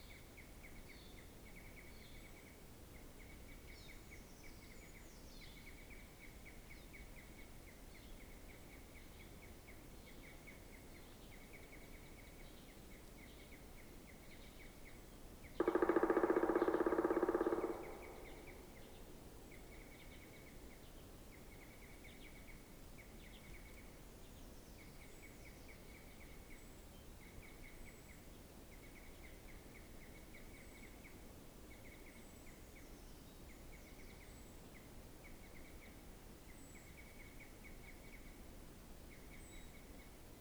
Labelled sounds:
Black Woodpecker (Dryocopus martius)